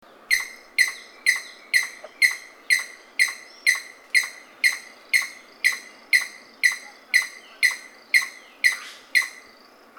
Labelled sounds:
Little Wood Rail (Aramides mangle)
- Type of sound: call
- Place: Santa Cruz Cabrália, Bahia, Brazil
- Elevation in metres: 0
- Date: 2017-08-14 07:00
- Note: FCF2269 - Fonoteca Casa da Floresta